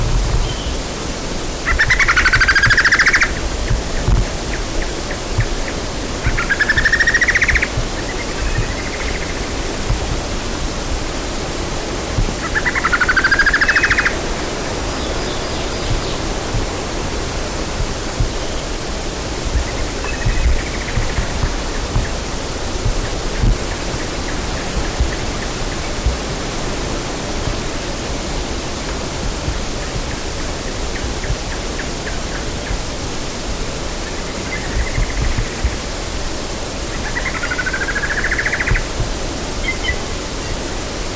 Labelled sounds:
Pectoral Antwren (Herpsilochmus pectoralis)
- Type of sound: song
- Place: Natal, Natal, Rio Grande do Norte, Brazil
- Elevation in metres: 50
- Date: 2004-11-30 05:30